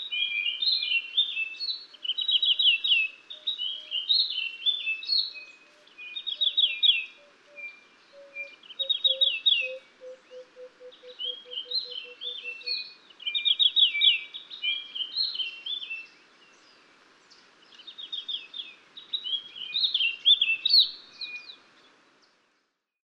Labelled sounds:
Red-capped Crombec (Sylvietta ruficapilla)
- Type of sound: song